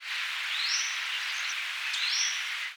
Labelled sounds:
Cordilleran Flycatcher (Empidonax occidentalis)
- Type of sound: song
- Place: Sylvan Dale Guest Ranch, Larimer County, Colorado, United States
- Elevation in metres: 1600
- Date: 2016-07-08 08:36
- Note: This was two different pieces of the same bird making the two note slur up call. It usually waited about 10 seconds in between each call